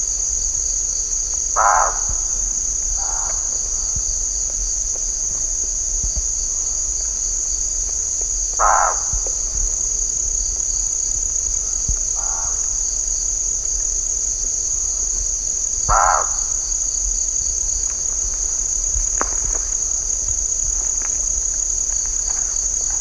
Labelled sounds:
Moluccan Scops Owl (Otus magicus)
- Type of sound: call
- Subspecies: albiventris
- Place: Kisol, Flores, Indonesia
- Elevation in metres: 150
- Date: 1997-08-13 20:00